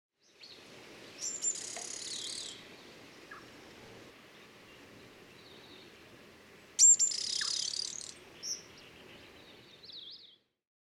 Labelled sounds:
Tufted Tit-Spinetail (Leptasthenura platensis)
- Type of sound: song
- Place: San Jose de las Salinas, Córdoba, Argentina
- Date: 2013-10-25 10:00